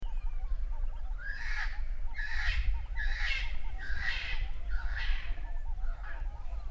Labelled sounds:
Clapperton's Spurfowl (Pternistis clappertoni)
- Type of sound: call
- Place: Niwadji, Extreme North, Cameroon
- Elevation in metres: 300
- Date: 1997-11-20 06:00